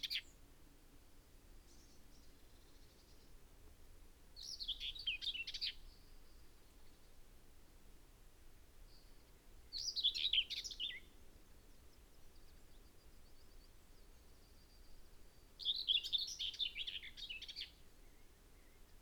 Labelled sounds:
Common Whitethroat (Curruca communis)
- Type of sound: song